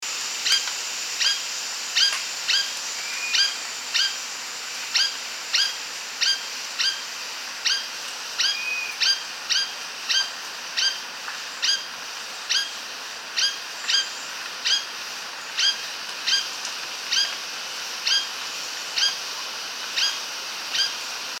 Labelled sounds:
Green Hermit (Phaethornis guy)
- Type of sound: song
- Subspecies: coruscus
- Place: Las Cruces Biological Station, Puntarenas, Costa Rica
- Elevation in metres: 1200
- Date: 2019-02-13